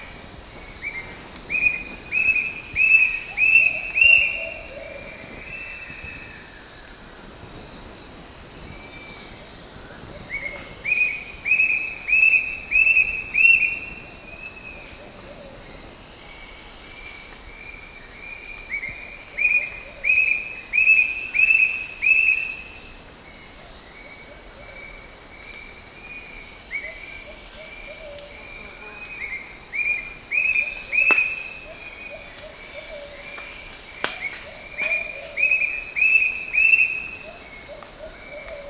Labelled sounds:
Bright-rumped Attila (Attila spadiceus)
- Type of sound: song
- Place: Atta Canopy Walkway Lodge, Guyana
- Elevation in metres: 90
- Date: 2012-10-30 05:30